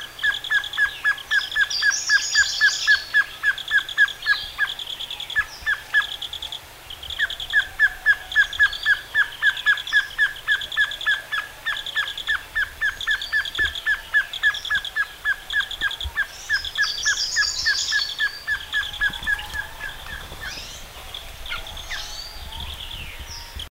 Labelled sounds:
Madagascar Flufftail (Sarothrura insularis)
- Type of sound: song